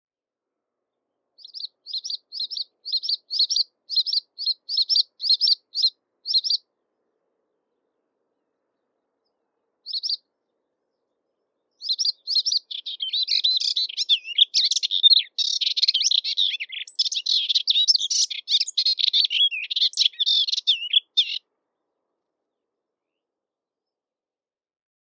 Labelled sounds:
Melodious Warbler (Hippolais polyglotta)
- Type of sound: song
- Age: adult
- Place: Arrondissement des Sables-d'Olonne (near Notre-Dame-de-Monts), Vendée, Pays de la Loire, France
- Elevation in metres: 0
- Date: 2023-04-25 9:30